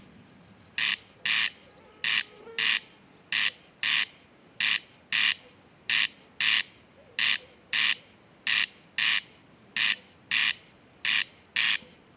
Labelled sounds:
Corn Crake (Crex crex)
- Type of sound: song
- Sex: male
- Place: Gmina Radzanów (near Gradzanowo Włościańskie), Mława County, Masovian Voivodeship, Poland
- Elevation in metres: 110
- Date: 2013-06-23 22:30
- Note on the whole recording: Habitat: wet meadows and willow shrubs